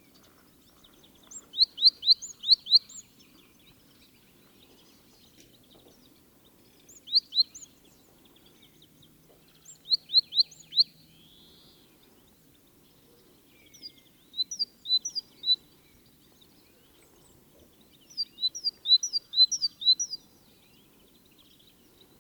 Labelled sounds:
Great Tit (Parus major)
- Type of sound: song